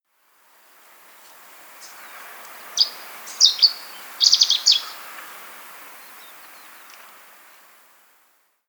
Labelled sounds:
Cetti's Warbler (Cettia cetti)
- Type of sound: song
- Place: Alt Empordà (near Castelló d'Empúries), Girona, Catalunya, Spain
- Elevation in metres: 0
- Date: 2019-08-20 06:38